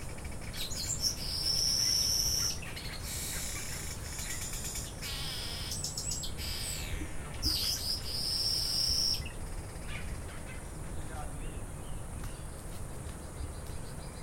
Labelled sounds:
Village Weaver (Ploceus cucullatus)
- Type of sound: song